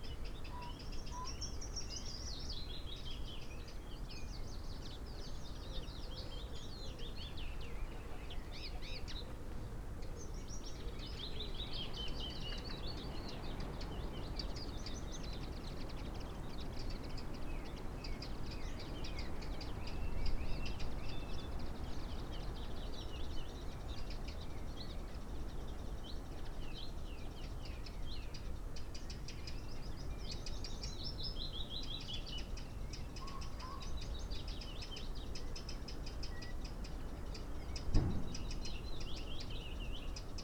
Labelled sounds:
Willow Warbler (Phylloscopus trochilus)
- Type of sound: song